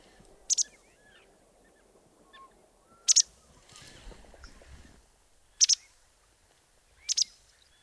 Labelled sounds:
White Wagtail (Motacilla alba)
- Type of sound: flight call
- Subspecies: baicalensis
- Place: Telmen Nuur, Mongolia
- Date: 2013-05-25